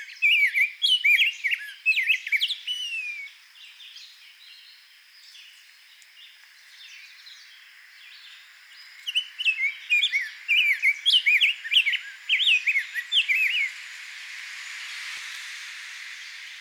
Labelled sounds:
Rose-breasted Grosbeak (Pheucticus ludovicianus)
- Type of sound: song